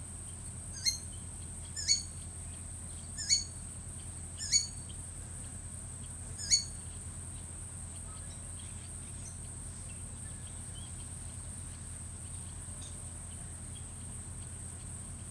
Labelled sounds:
Shikra (Accipiter badius)
- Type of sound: call